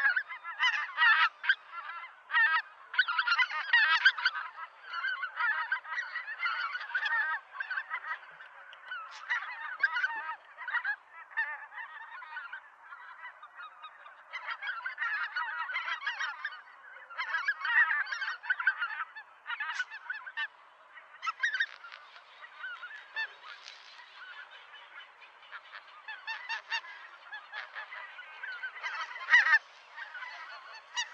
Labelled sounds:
Greater White-fronted Goose (Anser albifrons)
- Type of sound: call